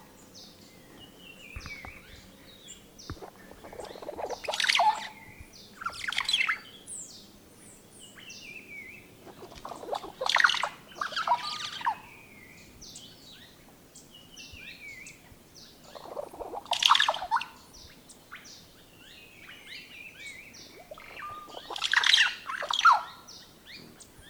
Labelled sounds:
Russet-backed Oropendola (Psarocolius angustifrons)
- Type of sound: song